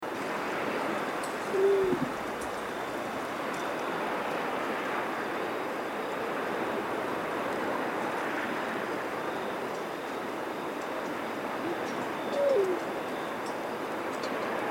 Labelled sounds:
Northern White-faced Owl (Ptilopsis leucotis)
- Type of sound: song
- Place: Simbo Beach Resort, Lake Langano, Oromia, Ethiopia
- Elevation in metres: 1600
- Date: 2015-12-24
- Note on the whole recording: very soft song